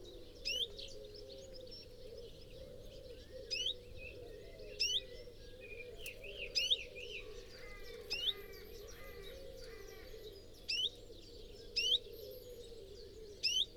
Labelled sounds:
Common Chiffchaff (Phylloscopus collybita)
- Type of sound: call